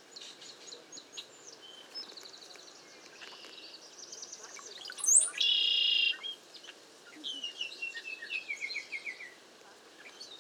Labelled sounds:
Brown-headed Cowbird (Molothrus ater)